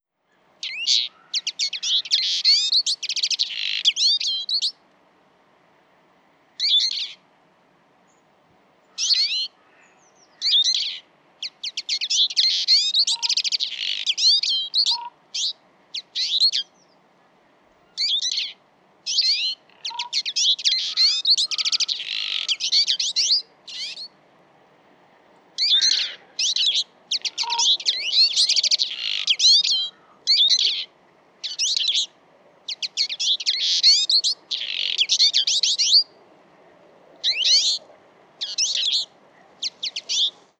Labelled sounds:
Twite (Linaria flavirostris)
- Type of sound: song
- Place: Lillskärsudden, Västerbottens län, Sweden
- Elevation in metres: 0
- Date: 2021-04-14 12:00